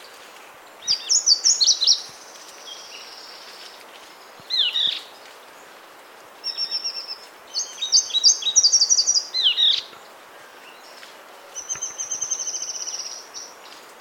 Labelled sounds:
Grey-cheeked Warbler (Phylloscopus poliogenys)
- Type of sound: song
- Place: Eagle Nest, Lama camp area, Arrunachal Pradesh, India
- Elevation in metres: 2250
- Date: 2017-03-01